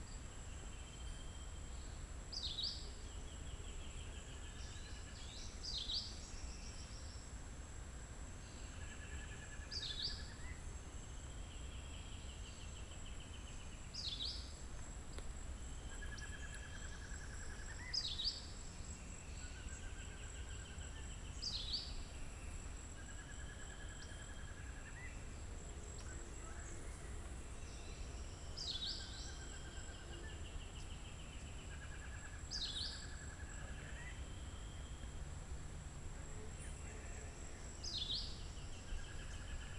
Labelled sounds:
Lesser Greenlet (Pachysylvia decurtata)
- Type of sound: song